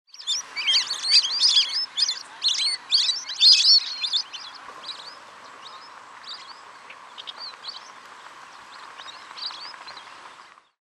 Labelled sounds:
Lesser Whistling Duck (Dendrocygna javanica)